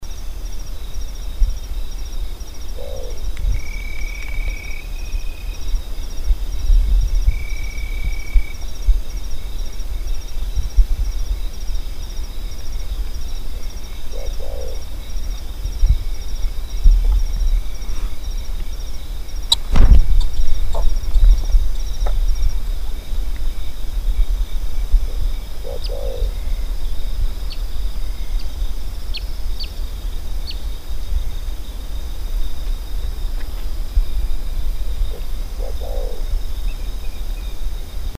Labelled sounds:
Rusty-barred Owl (Strix hylophila)
- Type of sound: call
- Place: Serra da Gandarela, Santa Bárbara, Minas Gerais, Brazil
- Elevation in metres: 1400
- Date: 2013-03-06 17:43